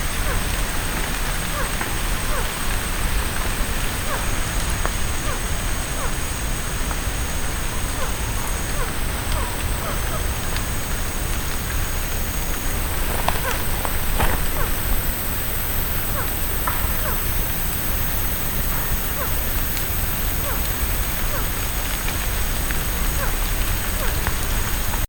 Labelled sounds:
Slaty-tailed Trogon (Trogon massena)
- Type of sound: call